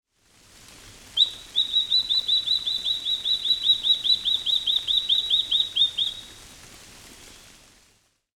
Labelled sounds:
Yellow-tufted Honeyeater (Lichenostomus melanops)
- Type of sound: call
- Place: Yengo National Park, New South Wales, Australia
- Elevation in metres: 340
- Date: 2020-07-28 13:30